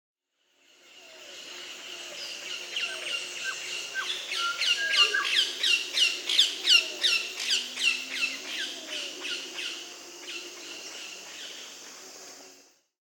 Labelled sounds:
Red-cheeked Parrot (Geoffroyus geoffroyi)
- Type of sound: call
- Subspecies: cyanicollis
- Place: Weda, Central Halmahera, North Maluku, Indonesia
- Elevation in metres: 80
- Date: 2019-09-01 08:30